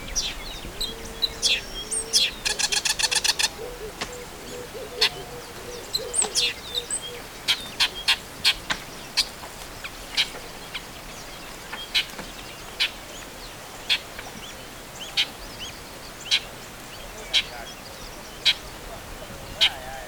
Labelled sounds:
Kilombero Weaver (Ploceus burnieri)
- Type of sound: call
- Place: Kilombero river (sailing on the river), near Ifakara bridge, Ulanga, Morogoro Region, Tanzania
- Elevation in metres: 245
- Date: 2019-06-29 09:54